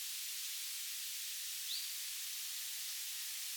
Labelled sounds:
Common Chiffchaff (Phylloscopus collybita)
- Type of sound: nocturnal flight call
- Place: Bremerhaven, Bremen, Germany
- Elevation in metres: 10
- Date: 2020-09-23 00:30